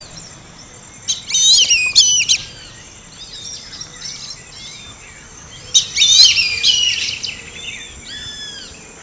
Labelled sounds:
Black-bellied Whistling Duck (Dendrocygna autumnalis)
- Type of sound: call
- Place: Reserva Ecológica de Guapiaçu, Cachoeiras de Macacu, Rio de Janeiro, Brazil
- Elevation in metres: 30
- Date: 2012-11-24 16:49